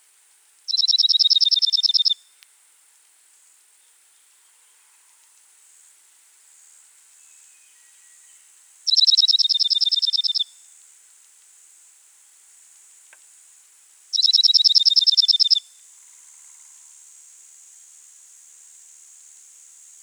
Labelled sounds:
Dark-eyed Junco (Junco hyemalis)
- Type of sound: song